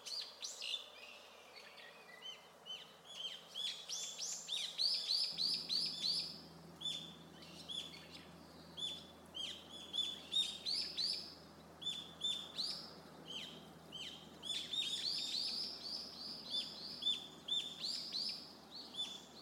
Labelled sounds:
Brown-eared Bulbul (Hypsipetes amaurotis)